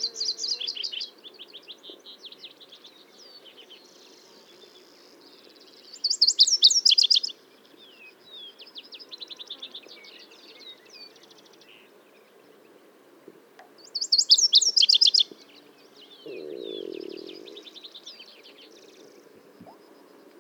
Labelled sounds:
Lazuli Bunting (Passerina amoena)
- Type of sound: song